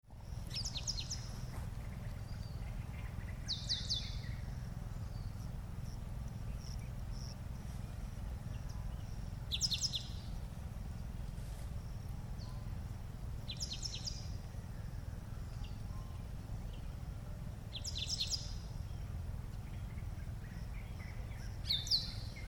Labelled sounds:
African Pied Wagtail (Motacilla aguimp)
- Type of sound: song
- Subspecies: vidua
- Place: Maruri, Nairobi, Kenya
- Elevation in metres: 1800
- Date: 2008-05-01 07:45